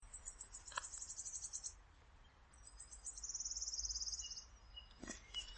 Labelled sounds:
Wood Warbler (Phylloscopus sibilatrix)
- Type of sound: song
- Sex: male
- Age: adult
- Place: Gmina Kęty (near Kęty), Powiat oświęcimski, Małopolskie, Poland
- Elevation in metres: 280
- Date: 2021-05-01 13:20